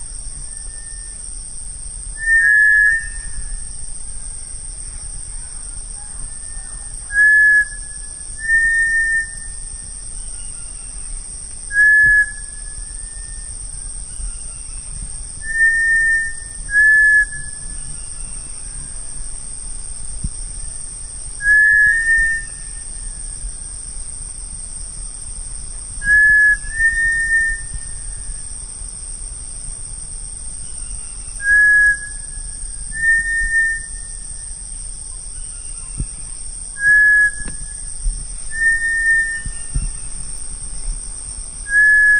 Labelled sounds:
Cinereous Tinamou (Crypturellus cinereus)
- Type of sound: song